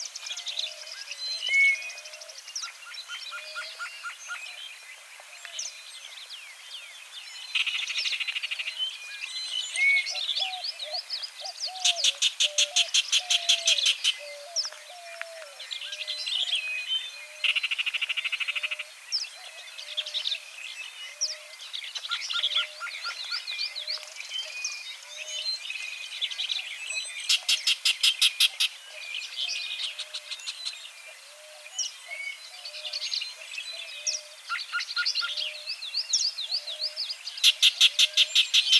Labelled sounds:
Yellow-breasted Chat (Icteria virens)
- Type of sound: song
- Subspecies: auricollis
- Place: Topolobampo, Ahome, Sinaloa, Mexico
- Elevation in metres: 40
- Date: 2020-06-12 07:30